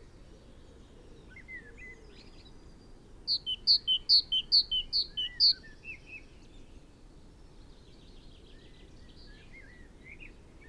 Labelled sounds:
Great Tit (Parus major)